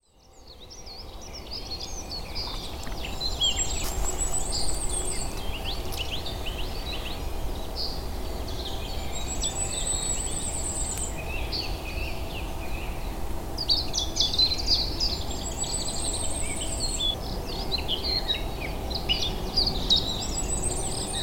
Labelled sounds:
Common Firecrest (Regulus ignicapilla)
- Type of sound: song
- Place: Radíkov, Přerov, Olomoucký kraj, Czech Republic
- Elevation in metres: 480
- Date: 2019-04-19 08:00